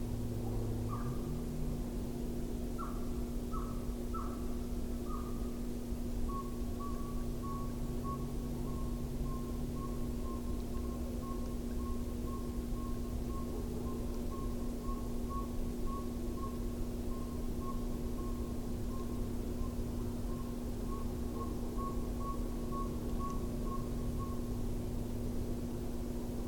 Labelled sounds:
Northern Saw-whet Owl (Aegolius acadicus)
- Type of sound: call, song
- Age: adult
- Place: Cavan-Monaghan (near Millbrook), Peterborough County, Ontario, Canada
- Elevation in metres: 240
- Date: 2022-02-07 19:00
- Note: Remote (unattended) NFC recording station on outskirts of Millbrook, Ontario. 5 "kew" calls followed by song ("tooting"). One (possibly two) NSWO present throughout late fall and winter